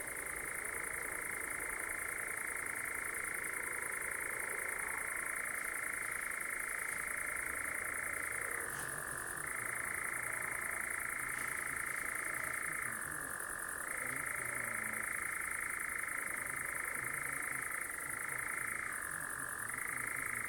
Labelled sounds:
European Nightjar (Caprimulgus europaeus)
- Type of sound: song